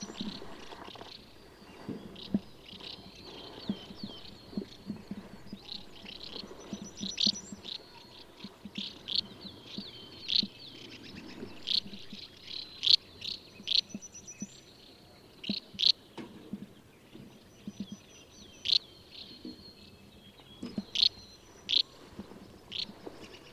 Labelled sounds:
Siberian House Martin (Delichon lagopodum)
- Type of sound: call